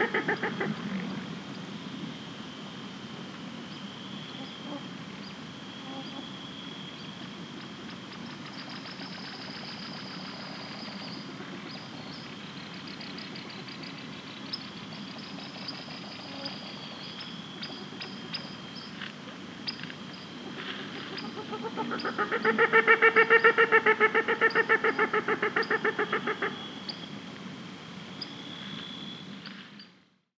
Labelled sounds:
Grey Teal (Anas gracilis)
- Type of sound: call